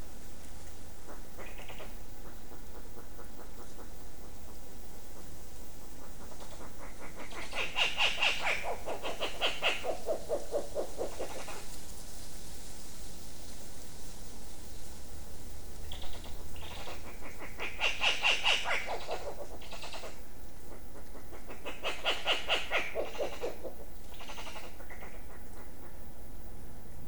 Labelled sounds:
Rufous-legged Owl (Strix rufipes)